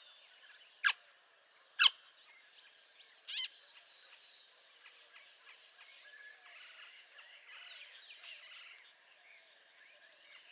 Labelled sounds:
Black-throated Magpie-Jay (Calocitta colliei)
- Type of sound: call